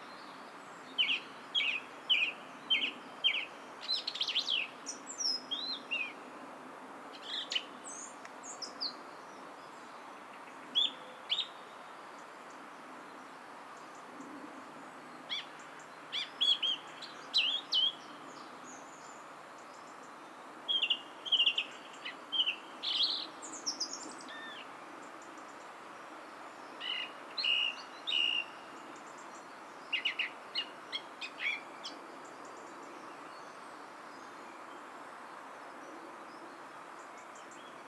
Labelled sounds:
Song Thrush (Turdus philomelos)
- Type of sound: song